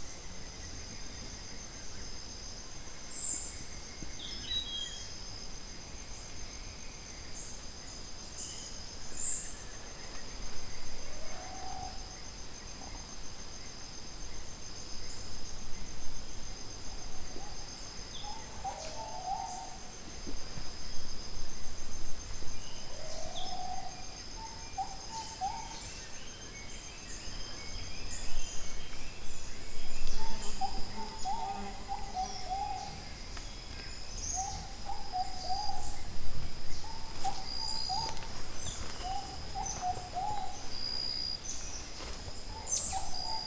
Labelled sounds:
White-ruffed Manakin (Corapipo altera)
- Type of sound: call